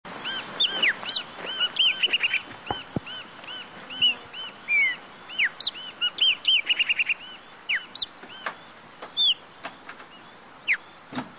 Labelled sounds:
Chopi Blackbird (Gnorimopsar chopi)
- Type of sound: song
- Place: Serra da Canastra, Minas Gerais, Brazil
- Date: 1997-09-18
- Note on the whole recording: Unknown species near beginning-the ki-ki-ki